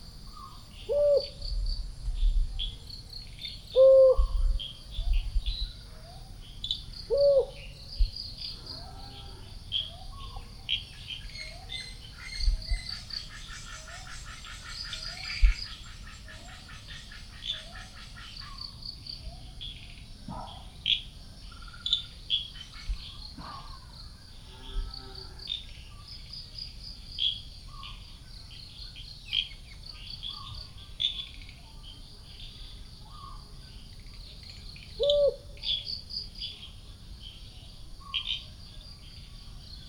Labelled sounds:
Mottled Wood Owl (Strix ocellata)
- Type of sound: call
- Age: adult
- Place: Kodassery, Thrissur, Kerala, India
- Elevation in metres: 30
- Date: 2021-08-14 18:30
- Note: Heard every evening from its roosting place